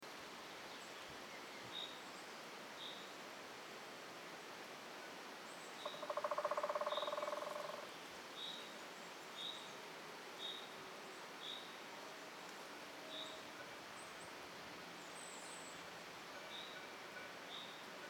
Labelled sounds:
White-backed Woodpecker (Dendrocopos leucotos)
- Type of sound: drumming
- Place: Sankt Gerold, Großes Walsertal, Vorarlberg, Austria
- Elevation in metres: 700
- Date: 2014-05-24